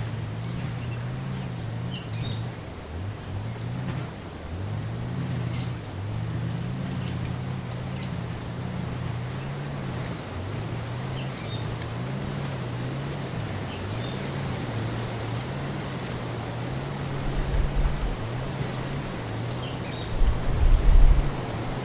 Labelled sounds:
Sooty-fronted Spinetail (Synallaxis frontalis)
- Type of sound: song